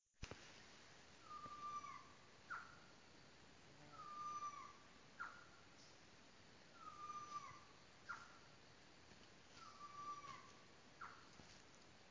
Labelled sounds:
Pavonine Quetzal (Pharomachrus pavoninus)
- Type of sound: call
- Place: Tambopata, Madre de Dios, Peru
- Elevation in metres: 240
- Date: 2018-04-29 11:30